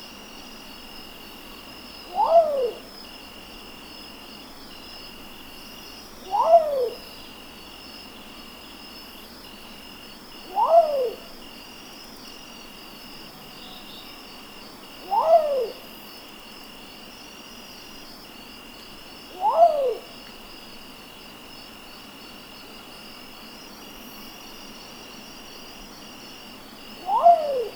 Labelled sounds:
Long-tailed Potoo (Nyctibius aethereus)
- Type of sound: canto